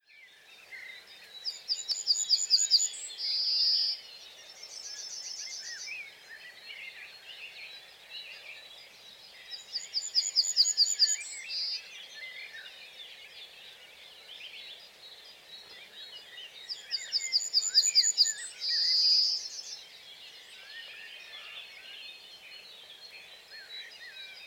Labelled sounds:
Yellowhammer (Emberiza citrinella)
- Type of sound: song
- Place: Wartburgkreis (near Gerstungen), Kassel, Thüringen, Germany
- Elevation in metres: 240
- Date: 2020-05-21 05:30